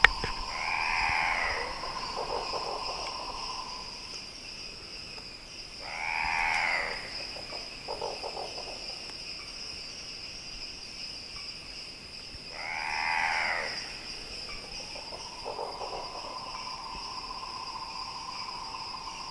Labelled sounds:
Rusty-barred Owl (Strix hylophila)
- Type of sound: call, song
- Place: Itororó Eco Lodge, Nova Friburgo, Rio de Janeiro, Brazil
- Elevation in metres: 1200
- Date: 2022-09-20 18:30
- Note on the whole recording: 1 adult, 1 immature together